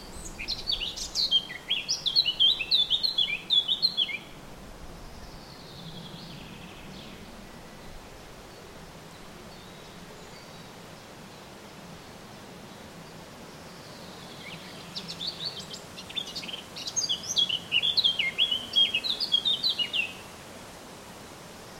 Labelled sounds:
Eurasian Blackcap (Sylvia atricapilla)